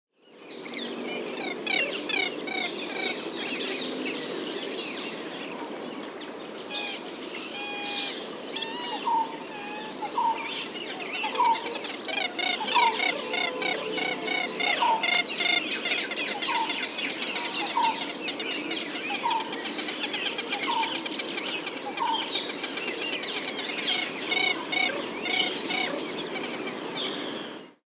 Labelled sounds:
Pheasant-tailed Jacana (Hydrophasianus chirurgus)
- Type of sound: call
- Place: Tissamaharama area, Sri Lanka
- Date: 2016-03-25 17:00